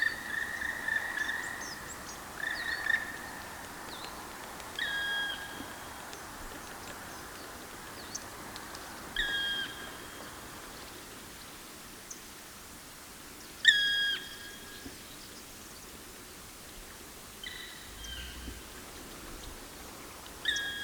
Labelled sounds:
Black Woodpecker (Dryocopus martius)